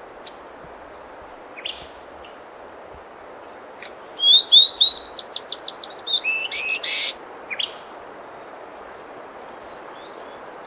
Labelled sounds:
Bicolored Antbird (Gymnopithys bicolor)
- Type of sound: song